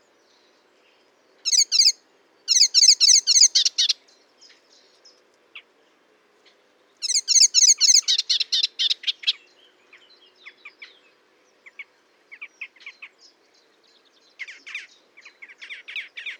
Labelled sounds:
Icterine Warbler (Hippolais icterina)
- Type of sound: song